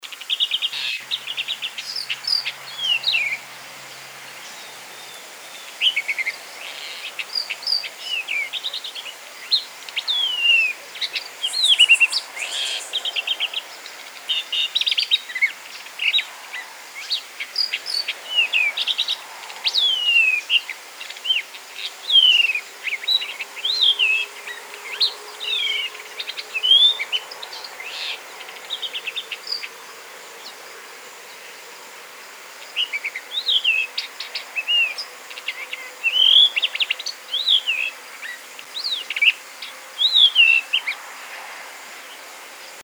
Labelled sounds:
Black Scrub Robin (Cercotrichas podobe)
- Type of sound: song
- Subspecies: melanoptera
- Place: Sabya, Sabya, Jazan Province, Saudi Arabia
- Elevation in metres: 40
- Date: 2021-12-06 15:37